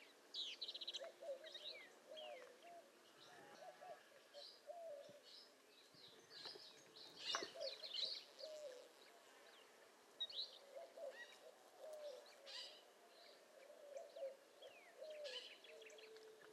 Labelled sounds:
Streak-backed Oriole (Icterus pustulatus)